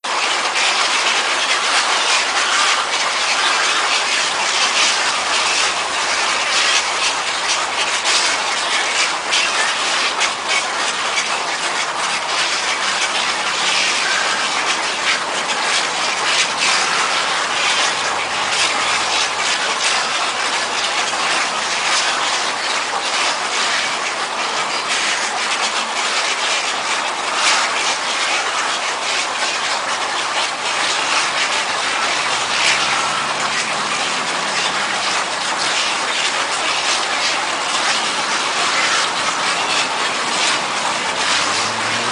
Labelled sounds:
Western Cattle Egret (Bubulcus ibis)
- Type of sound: dormitory
- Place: Salete, Santa Catarina, Brazil
- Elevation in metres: 400
- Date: 2008-06-28 17:47